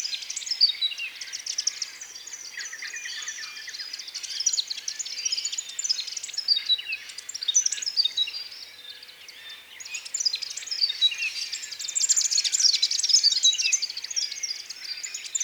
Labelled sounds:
Yellow-rumped Thornbill (Acanthiza chrysorrhoa)
- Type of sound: song